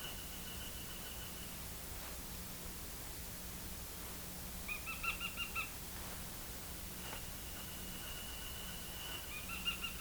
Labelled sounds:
Narino Tapaculo (Scytalopus vicinior)
- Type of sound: call